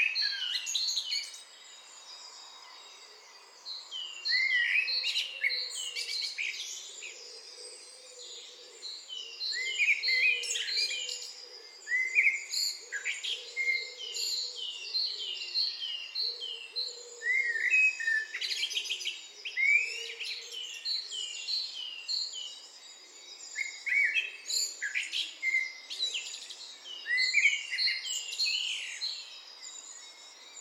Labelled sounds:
Common Blackbird (Turdus merula)
- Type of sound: song